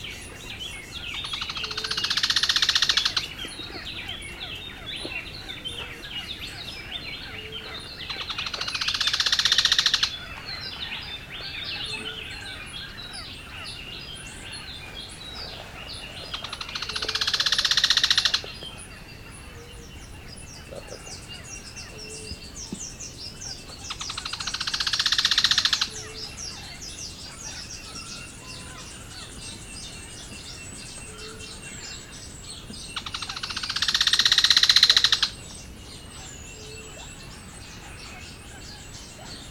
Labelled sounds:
Flammulated Treehunter (Thripadectes flammulatus)
- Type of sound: song
- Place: San Lorenzo road, Santa Marta mountains, Magdalena, Colombia
- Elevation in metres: 2200
- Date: 2016-04-05 09:00